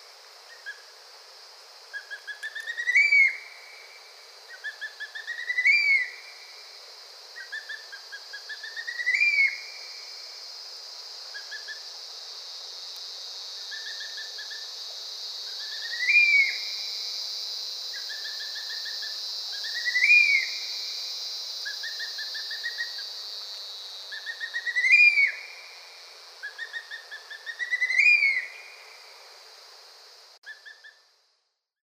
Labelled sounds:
Black Hawk-Eagle (Spizaetus tyrannus)
- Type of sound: song